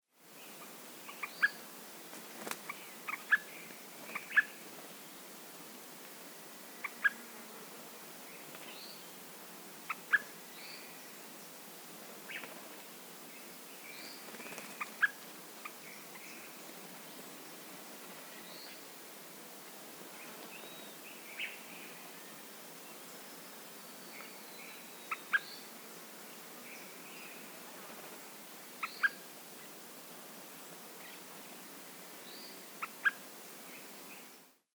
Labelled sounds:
Shear-tailed Grey Tyrant (Muscipipra vetula)
- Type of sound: alarm call
- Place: São José dos Campos-São Paulo, Brazil
- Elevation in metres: 1000
- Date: 2011-04-12 08:00